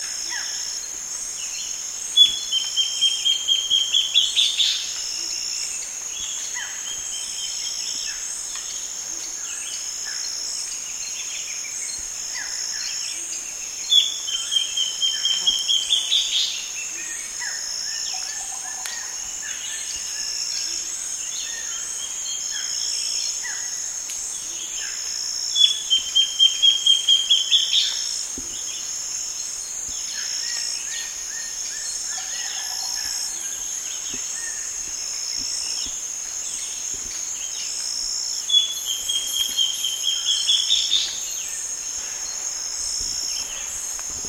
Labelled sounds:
Guianan Warbling Antbird (Hypocnemis cantator)
- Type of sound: song
- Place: Kourou, piste de la Montagne Plomb, French Guiana
- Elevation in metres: 10
- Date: 2018-10-14 09:00